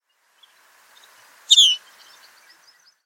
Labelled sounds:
Lapland Longspur (Calcarius lapponicus)
- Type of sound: call
- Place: Stekenjokk, Lappland, Sweden
- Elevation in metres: 800
- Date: 2016-06-13 08:30